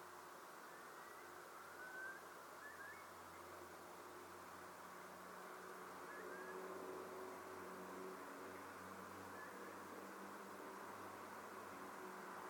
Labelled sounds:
Eurasian Curlew (Numenius arquata)
- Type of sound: nocturnal flight call